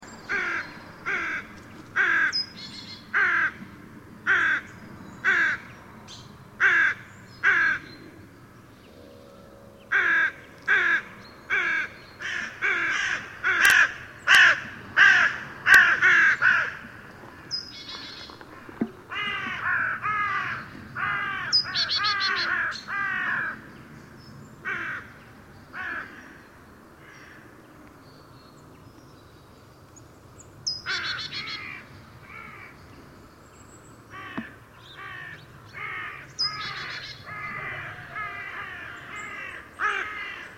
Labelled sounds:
Carrion Crow (Corvus corone)
- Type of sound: call, flight call
- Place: Saint-Albin-de-Vaulserre, Isère, Auvergne-Rhône-Alpes, France
- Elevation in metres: 320
- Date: 2019-01-01 08:00